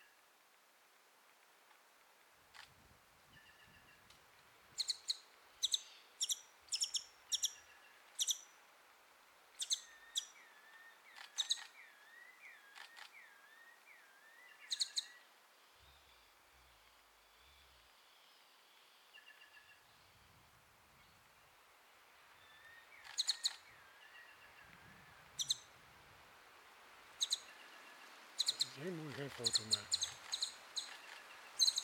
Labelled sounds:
Scimitar-billed Woodcreeper (Drymornis bridgesii)